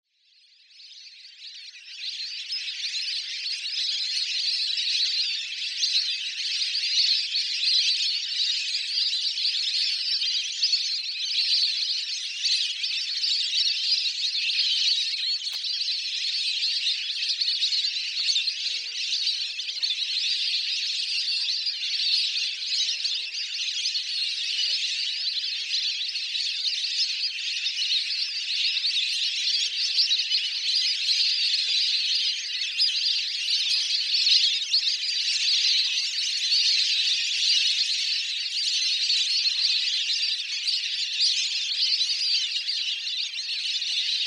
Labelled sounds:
Lesser Whistling Duck (Dendrocygna javanica)
- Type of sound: call
- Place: Tambon Yonok, Amphoe Chiang Saen, Chang Wat Chiang Rai, Thailand
- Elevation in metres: 360
- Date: 2016-02-28 11:00